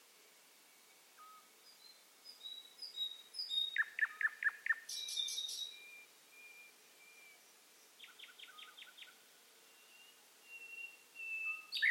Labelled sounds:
Common Nightingale (Luscinia megarhynchos)
- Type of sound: song